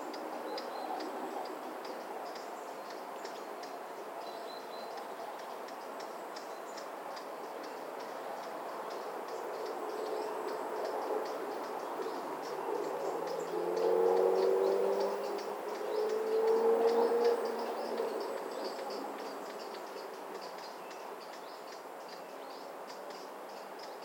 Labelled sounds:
Eurasian Blackcap (Sylvia atricapilla)